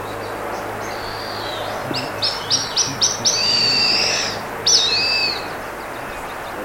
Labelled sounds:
Blood Pheasant (Ithaginis cruentus)
- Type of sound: call
- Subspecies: berezowskii
- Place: Ganggongling Pass, Jiuzhaigou-Songpan highway, Sichuan, China
- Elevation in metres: 3600
- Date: 2015-05-31 08:00